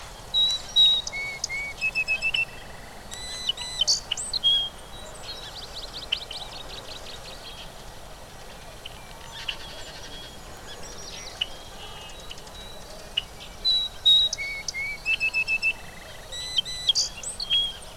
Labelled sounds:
Song Sparrow (Melospiza melodia)
- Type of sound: song
- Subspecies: mexicana
- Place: Almoloya marshes, México, Mexico
- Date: 2003-04-19 10:00
- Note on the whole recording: ID certainty 100%. (Archiv. tape 169 side B track 33 seq. A)